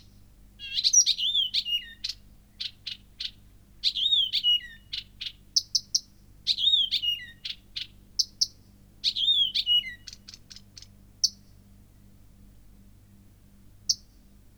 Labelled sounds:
Blyth's Reed Warbler (Acrocephalus dumetorum)